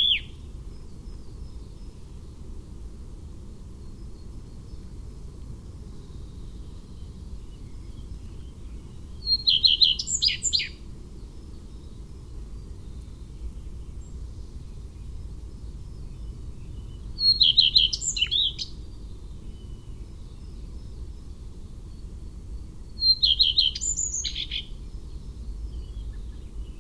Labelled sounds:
Common Redstart (Phoenicurus phoenicurus)